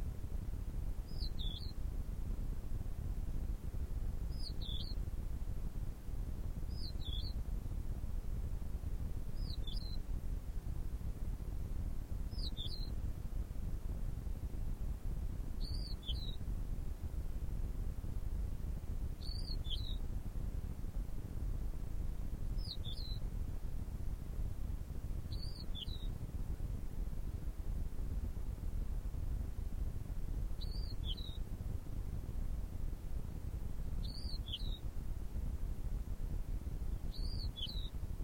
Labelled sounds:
Rufous-naped Lark (Mirafra africana)
- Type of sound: song